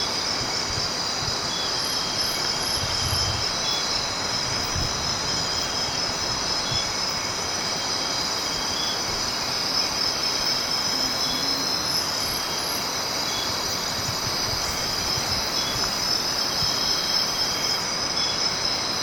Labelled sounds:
Nocturnal Curassow (Nothocrax urumutum)
- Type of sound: song